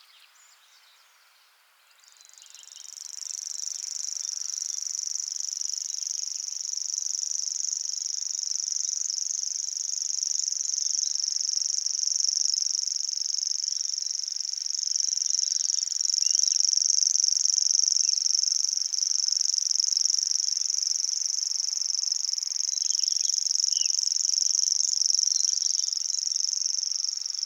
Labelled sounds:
Common Grasshopper Warbler (Locustella naevia)
- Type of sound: song